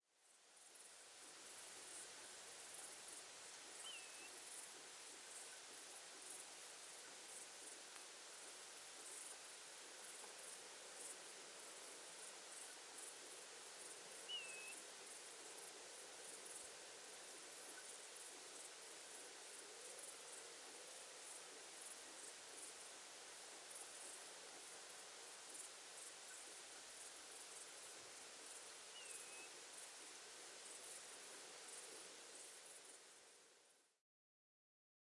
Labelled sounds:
Grey Plover (Pluvialis squatarola)
- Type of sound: nocturnal flight call
- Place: Landsort, Nynäshamn Municipality, Stockholms län, Sweden
- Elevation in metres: 10
- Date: 2021-09-11 04:30